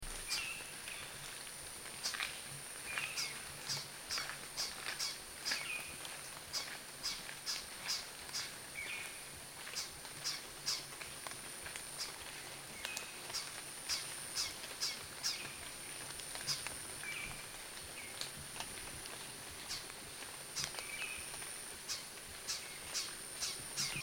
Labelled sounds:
Pale-yellow Robin (Tregellasia capito)
- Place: Mt Lewis, Atherton Tableland, Qld, Australia
- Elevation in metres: 1000
- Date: 2021-04-08 11:30
- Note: A bird calling from roadside scrub